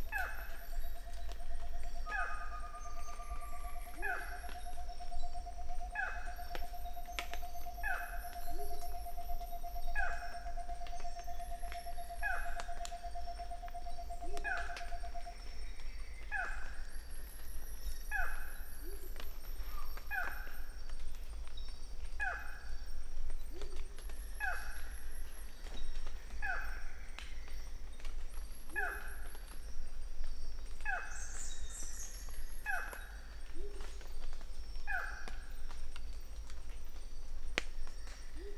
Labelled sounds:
Barred Forest Falcon (Micrastur ruficollis)
- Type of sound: song